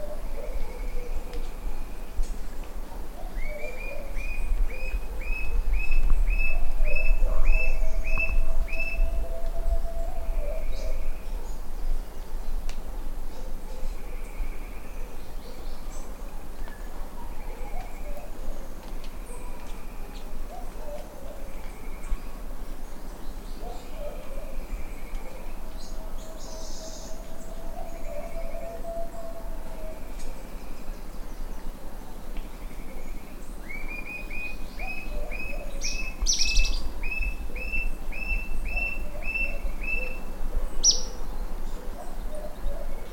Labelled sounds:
Coppery-chested Jacamar (Galbula pastazae)
- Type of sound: song
- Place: Puerto Minero, Cordillera del Cóndor (Zamora Chinchipe), Ecuador
- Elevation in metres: 1400
- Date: 2014-02-07 12:00